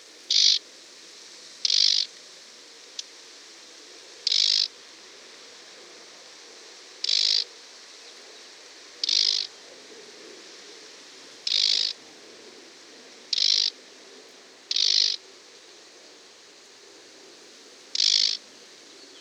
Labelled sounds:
Marsh Warbler (Acrocephalus palustris)